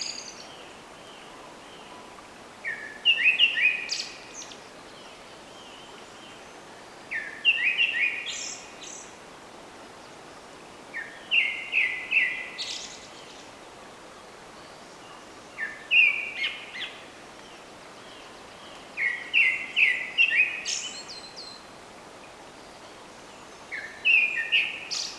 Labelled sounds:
Grey-backed Thrush (Turdus hortulorum)